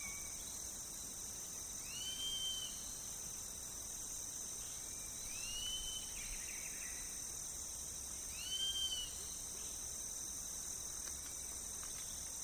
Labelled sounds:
Zone-tailed Hawk (Buteo albonotatus)
- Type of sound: flight call